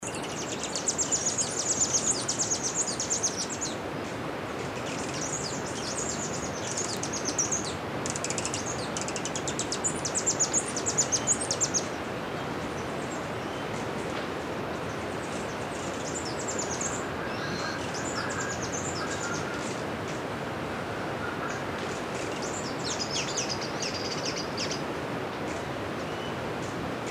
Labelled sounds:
Tyrian Metaltail (Metallura tyrianthina)
- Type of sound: call
- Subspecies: tyrianthina
- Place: Napo: 4.5 km below Oyacachi, Ecuador
- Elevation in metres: 3150
- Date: 1997-04-02 8:30